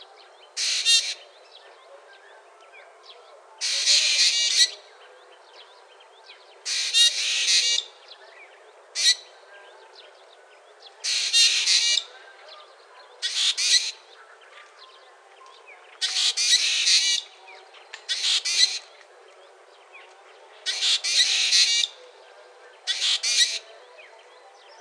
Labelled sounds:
Black Drongo (Dicrurus macrocercus)
- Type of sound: call